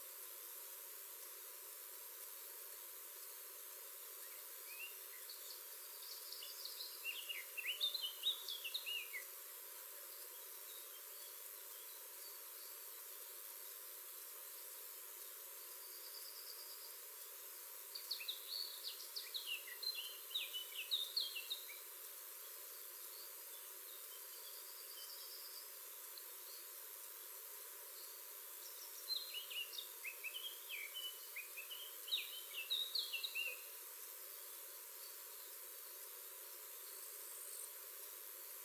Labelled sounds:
Eurasian Blackcap (Sylvia atricapilla)
- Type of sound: song